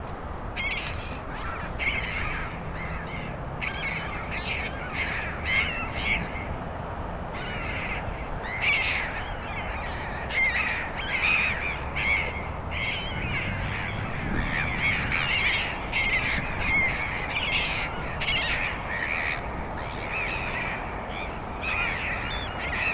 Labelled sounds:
Black-headed Gull (Chroicocephalus ridibundus)
- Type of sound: flight call
- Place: Ōiso-machi, Naka-gun, Kanagawa-ken, Japan
- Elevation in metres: 0
- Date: 2019-02-22 07:00
- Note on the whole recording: Behavior: 17 Black-headed Gulls were flying slowly and going up and down on the river water by the ocean. Height of their flying was about 3m. They didn't cat fishes. Sound: No filtered